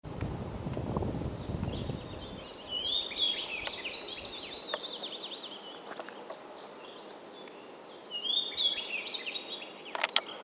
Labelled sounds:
Rustic Bunting (Emberiza rustica)
- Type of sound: song
- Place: Niskanpää Övertorneå, Norrbotten County, Sweden
- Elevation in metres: 70
- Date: 2013-05-26 16:00